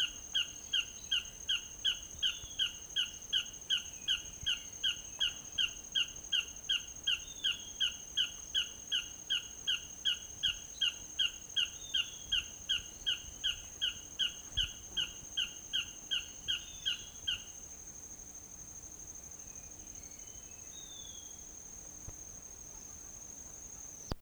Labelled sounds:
Choco Tapaculo (Scytalopus chocoensis)
- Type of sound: song